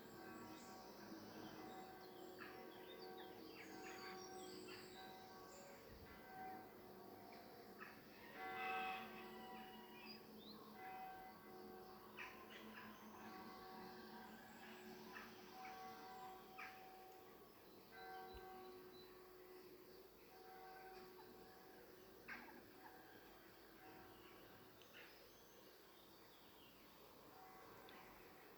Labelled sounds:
Song Thrush (Turdus philomelos)
- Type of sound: song